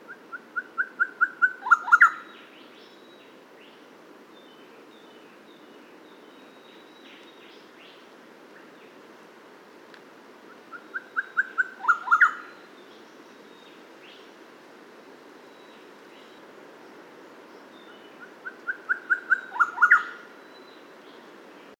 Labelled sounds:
Grey Shrikethrush (Colluricincla harmonica)
- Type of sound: song